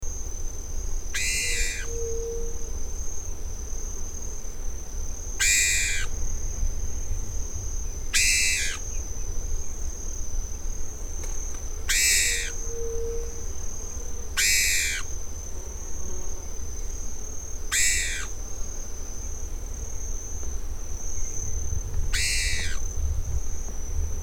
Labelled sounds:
Tufted Antshrike (Mackenziaena severa)
- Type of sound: song
- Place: Forestal Belga (Cruce Caballero), San Pedro, Misiones, Argentina
- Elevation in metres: 420
- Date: 2019-10-10 10:00
- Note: BLL512-72 "AVES ARGENTINAS/AOP Inventario Fauna"